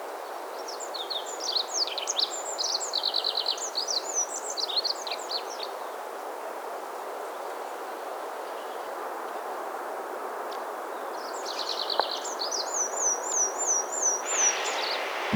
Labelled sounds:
Olive-backed Pipit (Anthus hodgsoni)
- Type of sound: song
- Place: Rechka Mishiha village at Baikal Ringing Station, Tankhoy, Irkutsk, Russian Federation
- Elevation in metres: 461
- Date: 2018-05-27 12:23